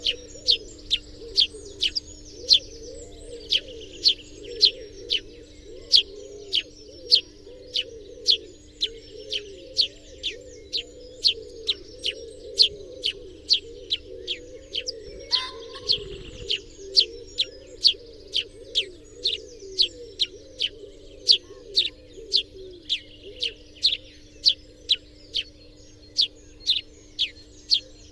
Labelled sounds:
Eurasian Tree Sparrow (Passer montanus)
- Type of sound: call
- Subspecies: montanus
- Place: Ryedale District (near Helperthorpe), North Yorkshire, England, United Kingdom
- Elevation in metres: 80
- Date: 2018-04-21 04:10